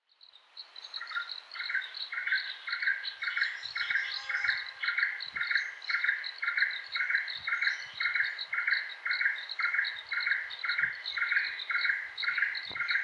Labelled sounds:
Blue-eared Barbet (Psilopogon duvaucelii)
- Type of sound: song
- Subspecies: cyanotis
- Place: Phou Phamarn Rock View Point, Phou Hin Poun NPA, Khammouane, Laos
- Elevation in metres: 480
- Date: 2022-03-01 07:30